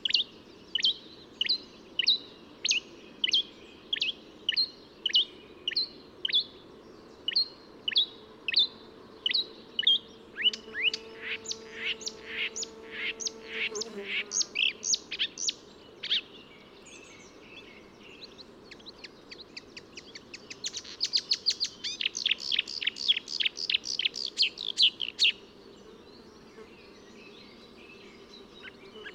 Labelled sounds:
Marsh Warbler (Acrocephalus palustris)
- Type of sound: song